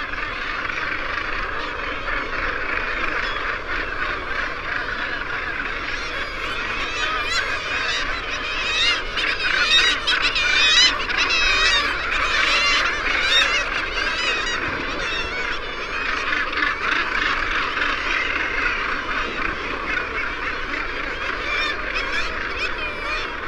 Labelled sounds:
Black-legged Kittiwake (Rissa tridactyla)